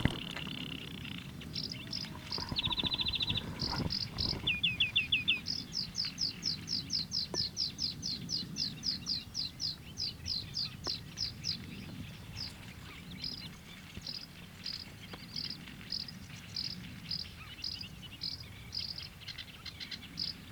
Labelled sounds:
Sedge Warbler (Acrocephalus schoenobaenus)
- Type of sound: song
- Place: Gedser, Kroghage, Denmark
- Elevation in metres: 2
- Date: 2010-06-06 07:46